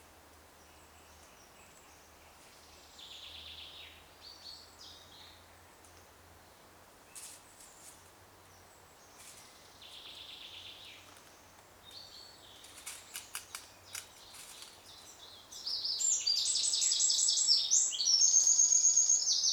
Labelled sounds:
Eurasian Wren (Troglodytes troglodytes)
- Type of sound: song